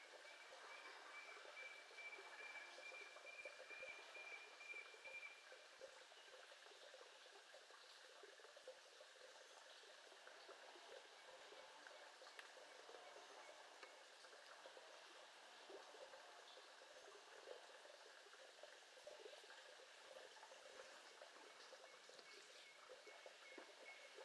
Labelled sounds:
Eared Quetzal (Euptilotis neoxenus)
- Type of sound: song